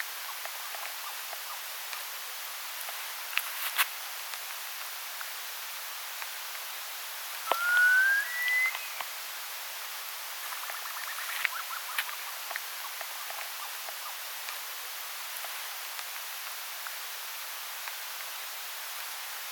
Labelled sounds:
Himalayan Snowcock (Tetraogallus himalayensis)
- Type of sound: call
- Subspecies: sewerzowi
- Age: adult
- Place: Almaty, Karasay District, Almaty Province, Kazakhstan
- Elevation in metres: 3300
- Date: 2023-05-22 11:00
- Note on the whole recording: Single individual calling from snowy hillside south of road to research station. About 25 cm of snowfall previous evening and road closed to vehicles. Three birders spotted the Snowcock with scopes before thick clouds moved in. Recording is for an individual that was not seen